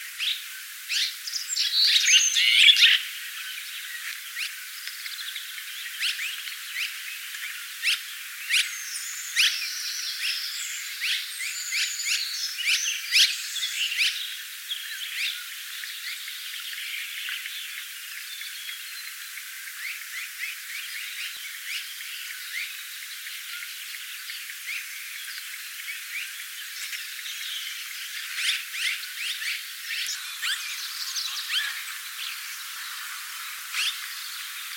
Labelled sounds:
Red-rumped Swallow (Cecropis daurica)
- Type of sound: flight call
- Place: Monfragüe National Park (near Serradilla), Cáceres, Extremadura, Spain
- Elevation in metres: 220
- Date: 2015-04-28 16:00